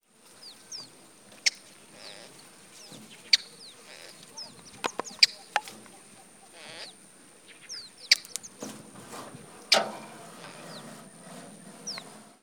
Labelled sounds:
Sakalava Rail (Zapornia olivieri)
- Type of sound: alarm call
- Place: Mitsinjo, Mahajanga, Madagascar
- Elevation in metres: 10
- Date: 2013-01-09 06:00